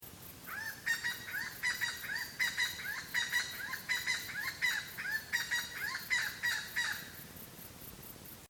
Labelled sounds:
Noisy Friarbird (Philemon corniculatus)
- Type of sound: call
- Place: Bellawongarah, NSW, Australia
- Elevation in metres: 420
- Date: 2012-01-01 12:06